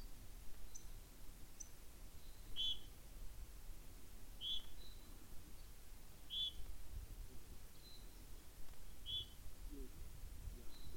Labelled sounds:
Scarlet-tufted Sunbird (Nectarinia johnstoni)
- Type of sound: call